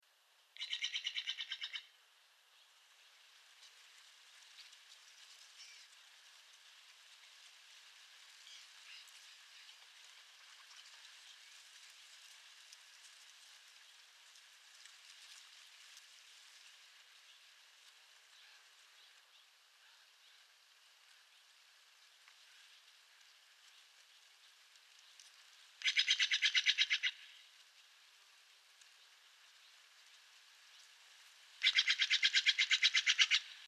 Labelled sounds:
Steller's Jay (Cyanocitta stelleri)
- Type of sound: call
- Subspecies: macrolopha
- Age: adult
- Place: Portal, Arizona, United States
- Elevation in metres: 1400
- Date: 2020-11-21 10:11
- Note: calls from downslope or wandering bird; a.k.a. C. s. diademata